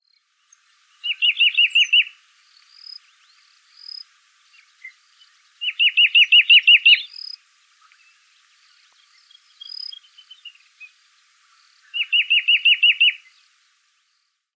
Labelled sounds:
Ashy Tit (Melaniparus cinerascens)
- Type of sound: song
- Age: adult
- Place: City of Matlosana (near Klerksdorp), Southern DC, North West, South Africa
- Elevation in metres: 1400
- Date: 2021-01-21 17:00
- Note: Calling from area with scattered trees surrounding farmhouse